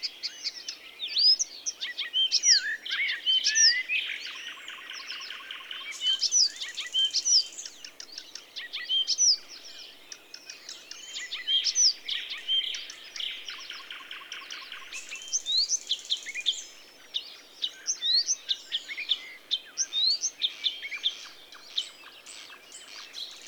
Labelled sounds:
Blyth's Reed Warbler (Acrocephalus dumetorum)